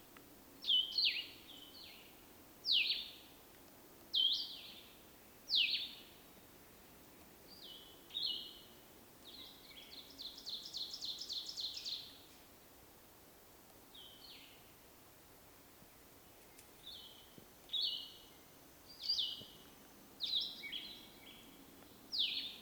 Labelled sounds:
Blue-headed Vireo (Vireo solitarius)
- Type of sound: song
- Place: Desert Natural Area, Marlborough, MA, United States
- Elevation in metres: 70
- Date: 2015-05-07 10:00
- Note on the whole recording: Small colony of Blue-headed Vireos, locally rare in nesting season. Found in a dense stand of red pines. Recording unedited